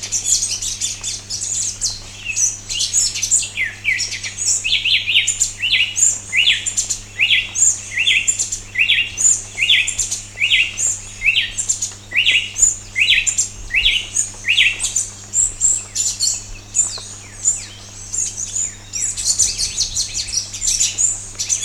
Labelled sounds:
Ochre-breasted Tanager (Chlorothraupis stolzmanni)
- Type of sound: song